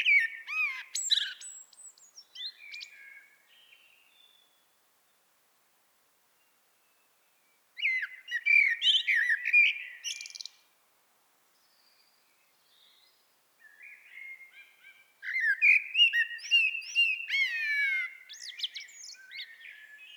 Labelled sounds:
Common Blackbird (Turdus merula)
- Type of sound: song